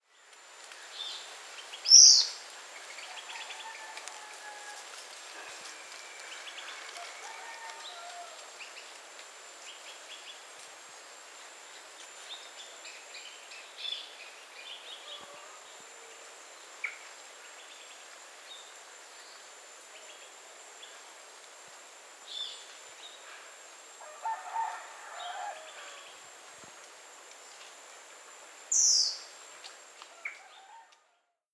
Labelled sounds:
Greenish Elaenia (Myiopagis viridicata)
- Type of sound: call
- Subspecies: pallens
- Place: Mana Dulce, Cundinamarca, Colombia
- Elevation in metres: 380
- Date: 2018-07-23 11:00